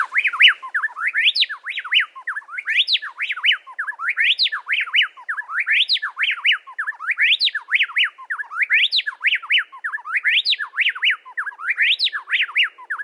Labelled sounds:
Plain-tailed Wren (Pheugopedius euophrys)
- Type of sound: duet
- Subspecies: euophrys
- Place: Calacali (near Quito), Distrito Metropolitano de Quito, Pichincha, Ecuador
- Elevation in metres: 2800
- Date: 2016-01-26 09:00